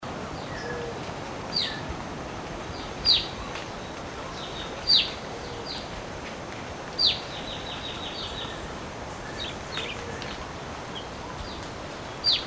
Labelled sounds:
Grey-throated White-eye (Zosterops rendovae)
- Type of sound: call
- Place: lower Baranaigasi Ridge, Makira, Solomon Islands
- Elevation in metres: 350
- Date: 2006-12-07 16:45
- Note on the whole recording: Not seen Tape ref. B 560-578